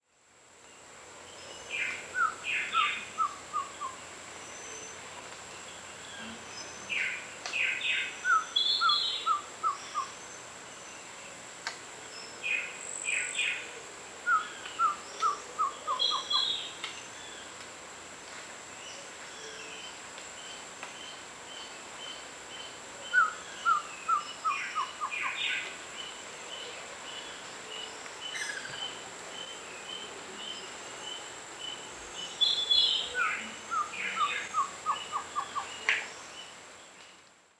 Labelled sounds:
Blackish-grey Antshrike (Thamnophilus nigrocinereus)
- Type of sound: song
- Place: Caño Orosi, Finca Candalayes, Vereda Candalayes, Trinidad, Casanare, Colombia
- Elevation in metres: 180
- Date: 2012-07-15 08:00
- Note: Bosque de Galeria.Reference:OHMJPLFA2555